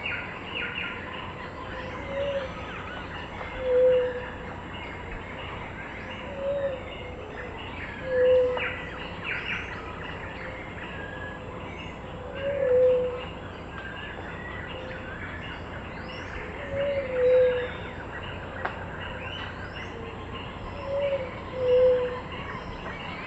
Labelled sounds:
Grey-fronted Dove (Leptotila rufaxilla)
- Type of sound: song